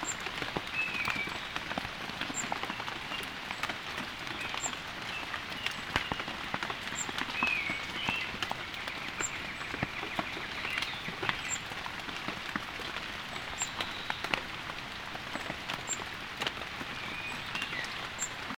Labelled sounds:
Russet-tailed Thrush (Zoothera heinei)
- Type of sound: call